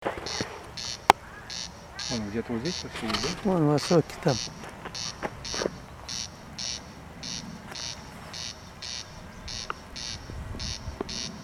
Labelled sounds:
Corn Crake (Crex crex)
- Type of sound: song
- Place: Zvenigovsky District, Mari El Republic, Russian Federation
- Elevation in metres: 60
- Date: 2018-06-24 10:00